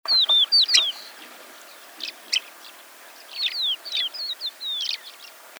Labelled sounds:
Long-billed Pipit (Anthus similis)
- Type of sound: call
- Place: Little Rann of Kutch, 11km West of Fatepura, Gujarat, India
- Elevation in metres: 10
- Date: 2014-01-19 07:50
- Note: First note or two of first call phrase missing. Other larks, possibly Greater Short-toed, flying past